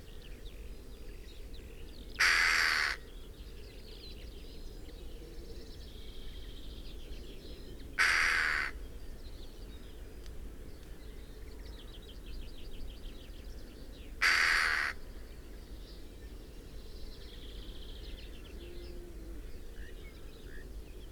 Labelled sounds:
Western Jackdaw (Coloeus monedula)
- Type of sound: call